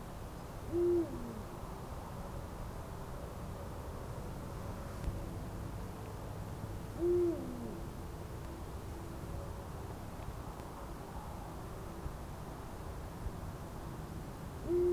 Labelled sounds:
Eurasian Eagle-Owl (Bubo bubo)
- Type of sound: song